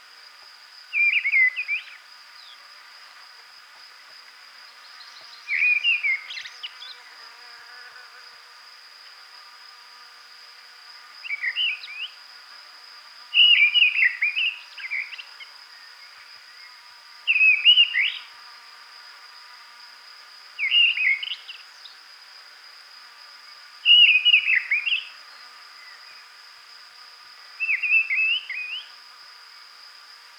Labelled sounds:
Mistle Thrush (Turdus viscivorus)
- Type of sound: song
- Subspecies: viscivorus
- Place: Mtskheta-Mtianeti, Georgia
- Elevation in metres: 1500
- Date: 2019-06-06 16:30